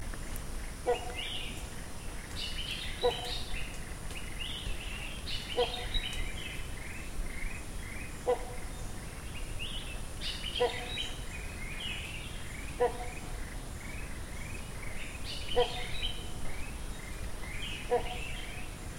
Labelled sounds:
Great Hornbill (Buceros bicornis)
- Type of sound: call
- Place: Kaeng Krachan National Park, Km 30-32 past Panoenthung Campsite, Phetchaburi, Thailand
- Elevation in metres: 900
- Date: 2014-02-08 12:00